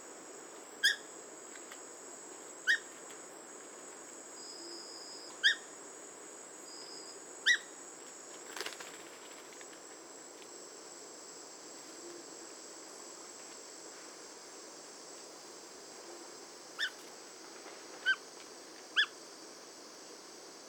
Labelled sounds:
White-streaked Friarbird (Melitograis gilolensis)
- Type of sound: alarm call